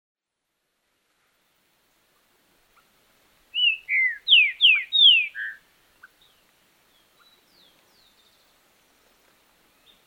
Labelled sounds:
Green-winged Saltator (Saltator similis)
- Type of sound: song
- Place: Estancia El Potrero (alrededores Puerto Unzue), Gualeguaychu, Entre Rios, Argentina